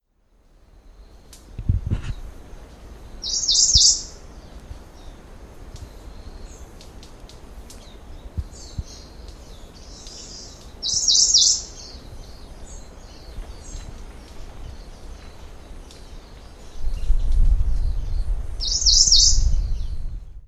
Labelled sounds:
Ijima's Leaf Warbler (Phylloscopus ijimae)
- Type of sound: song
- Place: Miyakejima, Tokyo, Japan
- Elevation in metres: 60
- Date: 2014-08-22 08:30